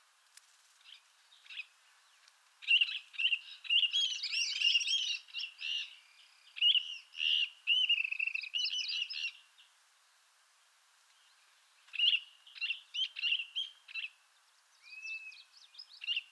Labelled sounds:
Dusky-capped Flycatcher (Myiarchus tuberculifer)
- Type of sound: call